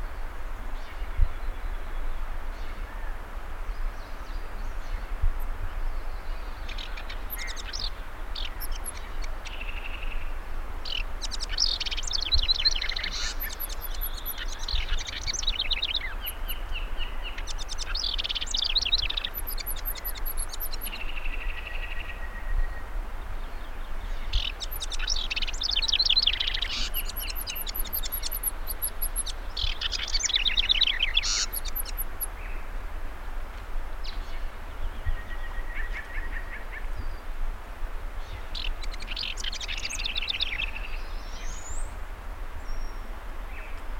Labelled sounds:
House Wren (Troglodytes aedon)
- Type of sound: song